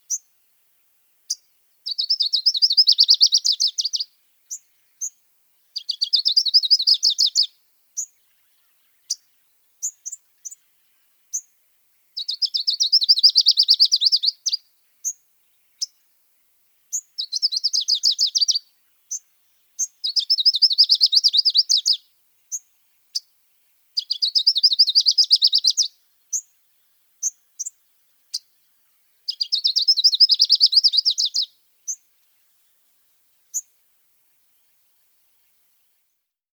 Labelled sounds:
Lucy's Warbler (Leiothlypis luciae)
- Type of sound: dawn song